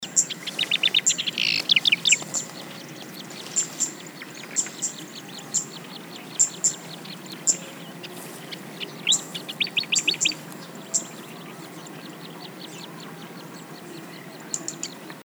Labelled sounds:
Zitting Cisticola (Cisticola juncidis)
- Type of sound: flight call
- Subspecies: tinnabulans
- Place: Phnom Krom Marsh, nr Siem Reap, Cambodia
- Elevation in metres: 10
- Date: 2013-03-13 07:54
- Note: Flight song over wet rice paddy, the bird doing an undulating circle quite low over the area. Same individual as on XC157182. and probably one of the individuals on XC157180 or XC157178